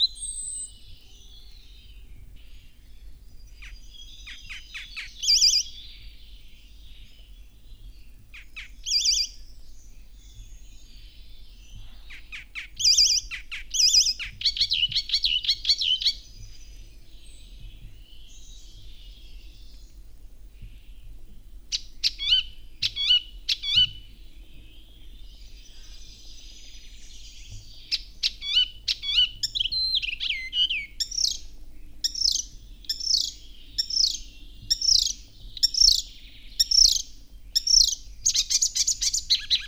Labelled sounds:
Icterine Warbler (Hippolais icterina)
- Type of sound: song